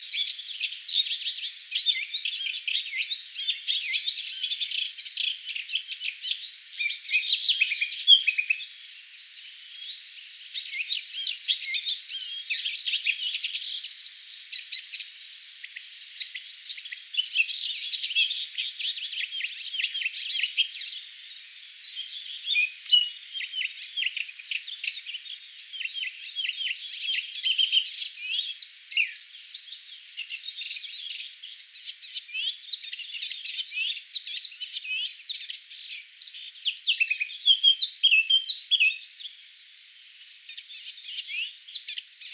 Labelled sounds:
Icterine Warbler (Hippolais icterina)
- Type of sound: song
- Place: Gedser, Kroghage, Denmark
- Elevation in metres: 4
- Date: 2010-06-06 06:31